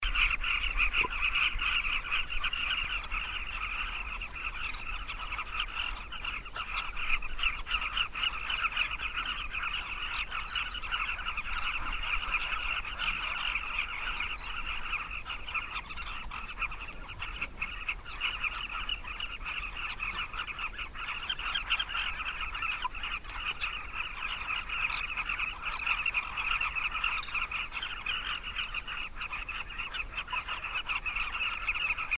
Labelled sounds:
Southern Carmine Bee-eater (Merops nubicoides)
- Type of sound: call
- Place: Zambezi Region, Namibia
- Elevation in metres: 950
- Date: 2016-10-04 09:00